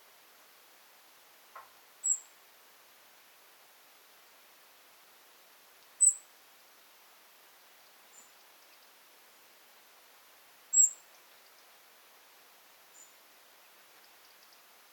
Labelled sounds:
European Robin (Erithacus rubecula)
- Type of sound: call